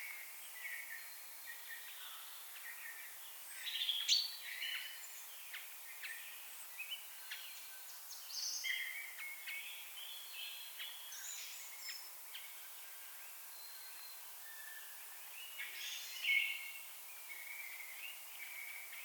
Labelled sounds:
Black Woodpecker (Dryocopus martius)